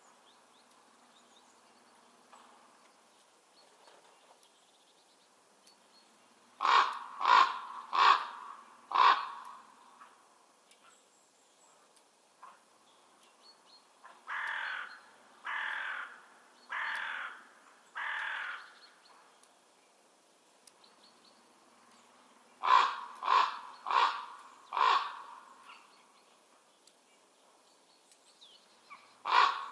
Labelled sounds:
Northern Raven (Corvus corax)
- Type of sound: call